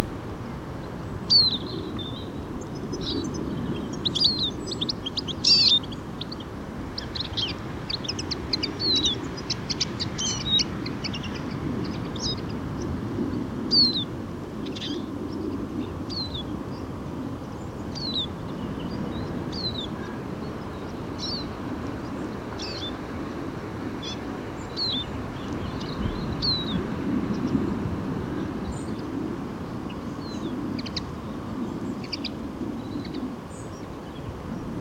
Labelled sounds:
Eurasian Siskin (Spinus spinus)
- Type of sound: flight call
- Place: Ireland (near Tara Hill), Wexford, County Wexford, Ireland
- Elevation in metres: 240
- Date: 2021-10-29 09:00